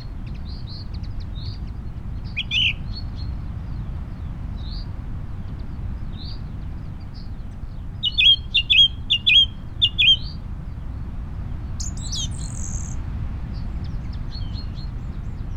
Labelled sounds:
Song Thrush (Turdus philomelos)
- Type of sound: song